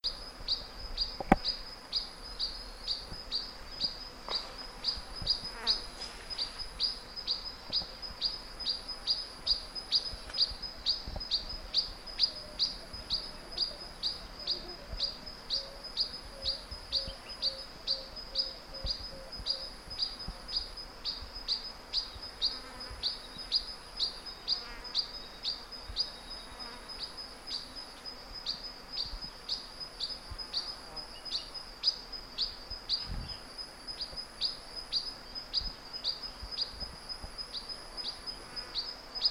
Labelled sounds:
European Pied Flycatcher (Ficedula hypoleuca)
- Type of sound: call
- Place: Mole National Park, Ghana
- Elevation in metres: 460
- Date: 2013-09-25 16:25
- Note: At least two birds calling